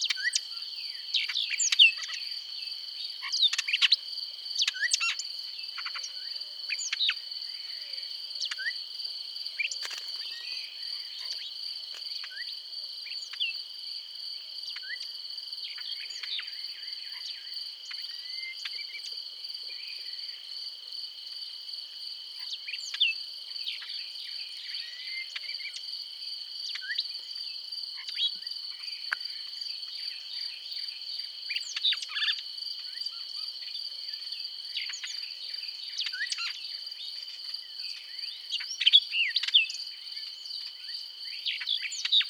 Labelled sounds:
Hooded Oriole (Icterus cucullatus)